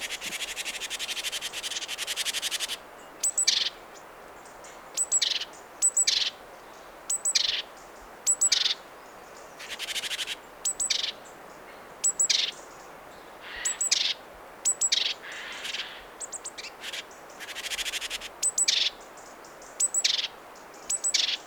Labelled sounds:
Great Tit (Parus major)
- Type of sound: alarm call